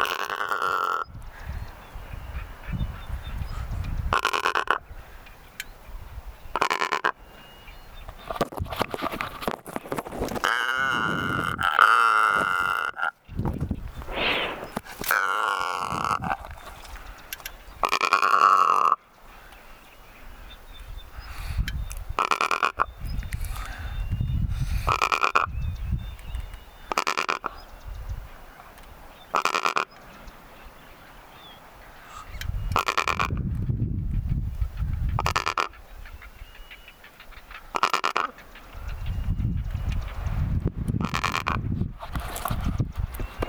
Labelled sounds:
Secretarybird (Sagittarius serpentarius)